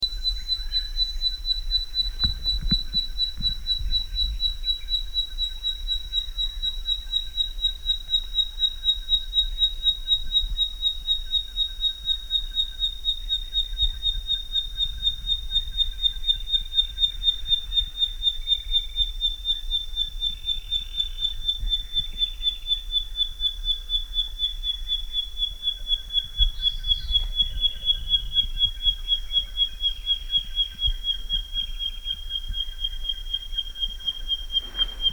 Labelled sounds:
Olive-green Camaroptera (Camaroptera chloronota)
- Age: adult
- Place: Belize, Cabinda, Angola
- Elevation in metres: 360
- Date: 2022-06-17 10:00
- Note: First record of Olive-green Camaroptera for Angola. Associated with the following publication: Mills MSL, Ferreira R, Vaz Pinto P. 2023. Twenty-three new bird species for Angola, including Mayombe National Park in Cabinda Province, and other noteworthy records. Ostrich 2023: 1-8